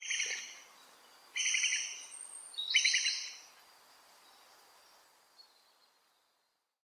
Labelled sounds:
Iberian Green Woodpecker (Picus sharpei)
- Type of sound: alarm call
- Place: Margem do Rio Minho, Vila Nova de Cerveira, Viana do Castelo, Portugal
- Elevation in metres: 0
- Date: 2023-05-27 11:26